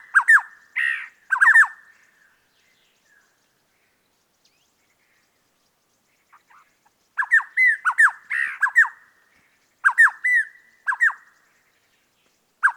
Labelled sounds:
Rusty-cheeked Scimitar Babbler (Erythrogenys erythrogenys)
- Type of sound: song